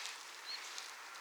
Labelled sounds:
Common Chiffchaff (Phylloscopus collybita)
- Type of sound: call
- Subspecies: tristis
- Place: Herblay, Val-d'Oise, Île-de-France, France
- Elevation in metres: 20
- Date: 2019-11-17 09:00